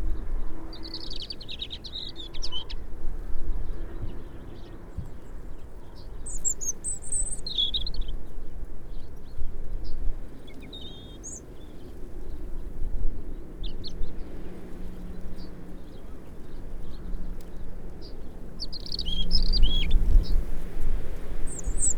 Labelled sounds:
European Robin (Erithacus rubecula)
- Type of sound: song